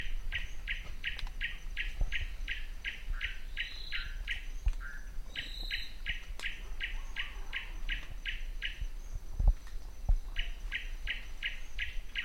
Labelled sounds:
Grey-backed Camaroptera (Camaroptera brevicaudata)
- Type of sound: song
- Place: Namizimu Forest Reserve, Mangochi District, Malawi
- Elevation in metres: 1053
- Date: 2011-02-16 05:30